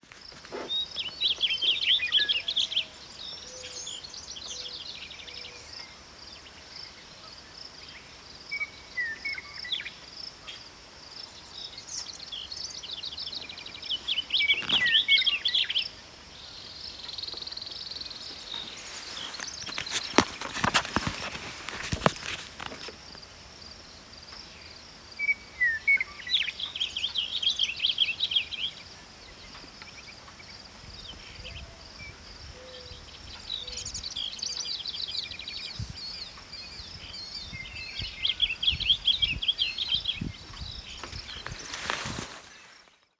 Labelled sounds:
Blue Grosbeak (Passerina caerulea)
- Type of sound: song
- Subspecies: gilvus
- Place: Jackson Lake SP - north side, Morgan Cty, Colorado, United States
- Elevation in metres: 1400
- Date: 2020-05-29 8:56